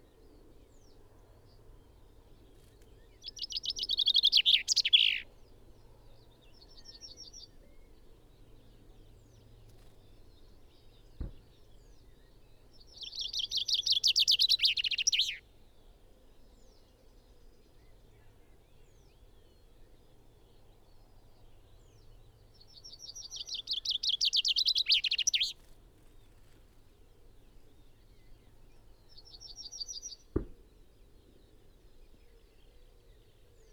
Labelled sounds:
Common Chaffinch (Fringilla coelebs)
- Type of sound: song